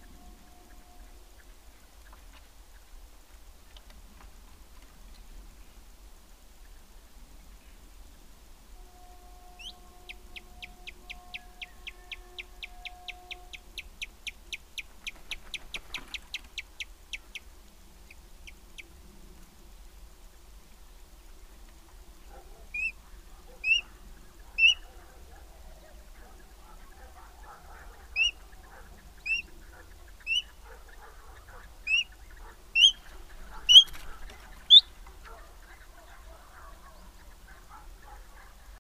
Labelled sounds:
Black-winged Kite (Elanus caeruleus)